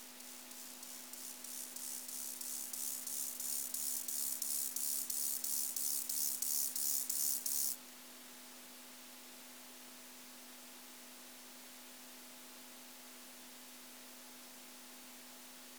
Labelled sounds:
Chorthippus mollis
- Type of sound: calling song